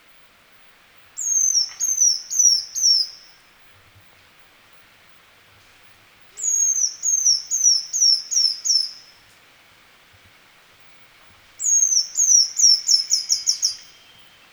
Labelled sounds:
White-eyed Stipplethroat (Epinecrophylla leucophthalma)